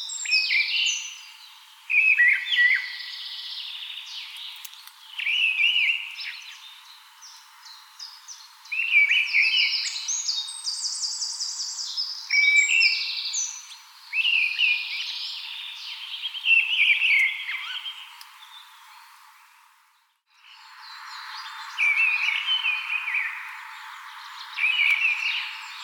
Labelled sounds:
Mistle Thrush (Turdus viscivorus)
- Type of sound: song